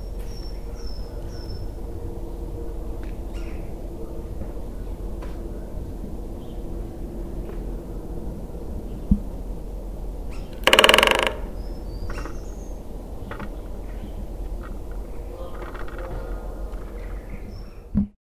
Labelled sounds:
Great Spotted Woodpecker (Dendrocopos major)
- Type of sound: drumming